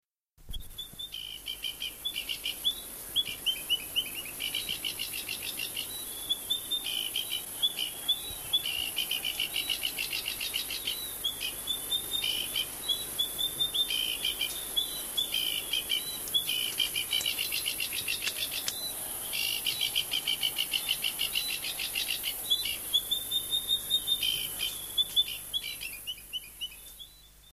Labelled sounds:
Sharpe's Akalat (Sheppardia sharpei)
- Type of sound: call
- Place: Tanzania Ndundulu, Udzungwa Mts, Iringa Region, Tanzania